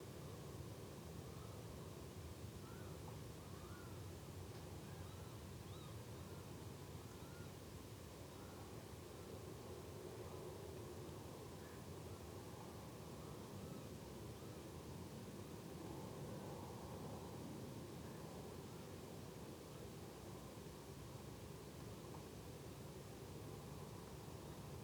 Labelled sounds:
Northern Lapwing (Vanellus vanellus)
- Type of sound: flight call, nocturnal flight call
- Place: Knockabbey, Louth, County Louth, Ireland
- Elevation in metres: 40
- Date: 2023-05-09 02:30